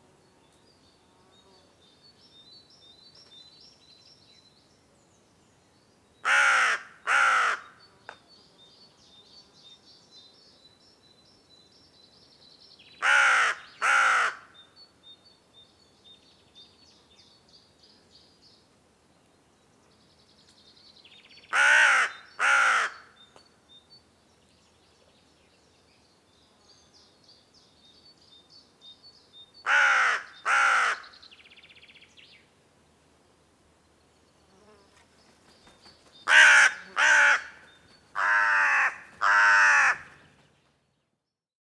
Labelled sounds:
Hooded Crow (Corvus cornix)
- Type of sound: call